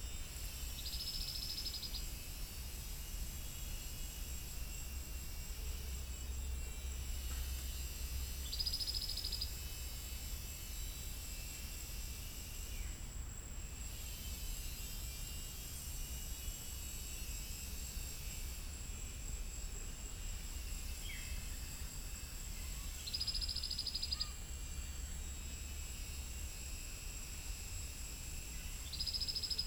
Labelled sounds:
Blue-crowned Manakin (Lepidothrix coronata)
- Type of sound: song